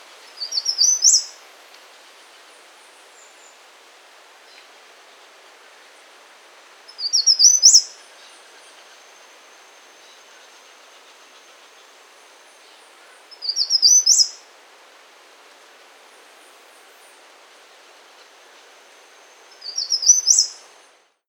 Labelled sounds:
Isthmian Wren (Cantorchilus elutus)
- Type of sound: song
- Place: Achiote, Colón, Panama
- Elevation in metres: 10
- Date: 2019-02-12 09:30